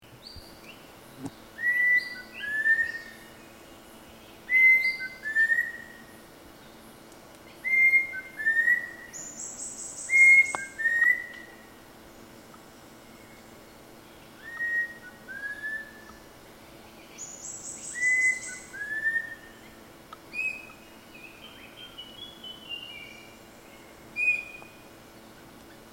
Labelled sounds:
Rusty-breasted Cuckoo (Cacomantis sepulcralis)
- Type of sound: song
- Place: Negros; Mt. Canlaon, Philippines
- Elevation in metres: 950
- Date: 2010-05-06
- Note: Previously published on AVoCet as AV10764. Certainty: slightly less than 100%. ID determined by: not seen. GPS: estimate from Google Earth